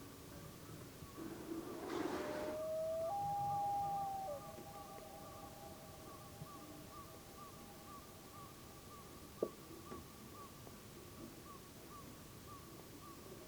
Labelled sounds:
Common Loon (Gavia immer)
- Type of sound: call
- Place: Big Bar Lake, British Columbia, Canada
- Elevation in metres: 1100
- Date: 2019-04-26 22:30
- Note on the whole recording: Recording normalized to -3 dB. Sections were from the same individual